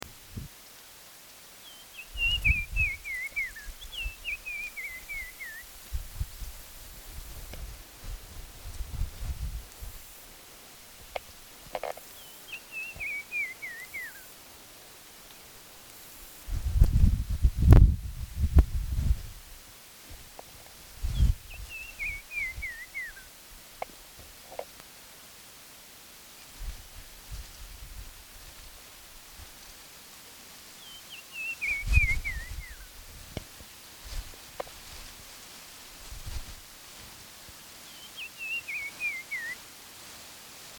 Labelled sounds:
Black-crowned Tchagra (Tchagra senegalus)
- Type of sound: song
- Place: Oued Massa, Atlantic coast, Morocco
- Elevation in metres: 20
- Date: 2009-02-18 16:00